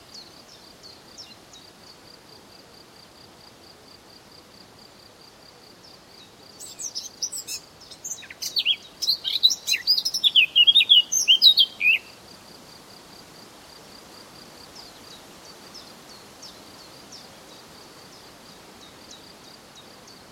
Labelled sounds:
Eurasian Blackcap (Sylvia atricapilla)
- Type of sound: song